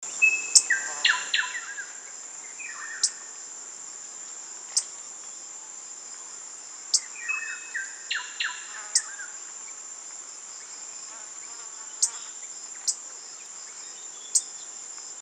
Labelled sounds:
Orange-bellied Flowerpecker (Dicaeum trigonostigma)
- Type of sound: call
- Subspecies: trigonostigma
- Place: North Siberut, Kepulauan Mentawai, West Sumatra, Indonesia
- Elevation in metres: 50
- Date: 2019-08-23 07:53